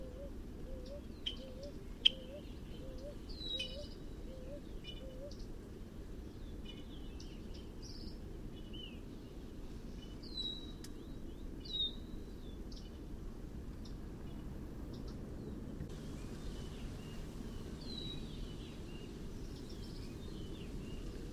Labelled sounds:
Ruddy Ground Dove (Columbina talpacoti)
- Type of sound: song
- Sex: male
- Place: Minatitlan, refineria de SAnta Alejandrina, Veracruz, Mexico
- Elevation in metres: 40
- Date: 2016-06-03 11:30